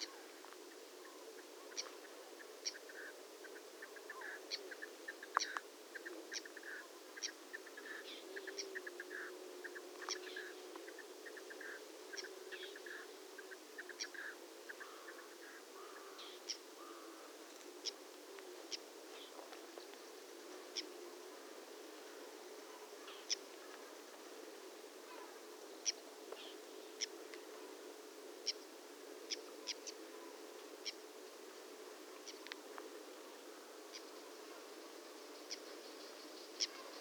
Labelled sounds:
Marmora's Warbler (Curruca sarda)
- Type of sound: call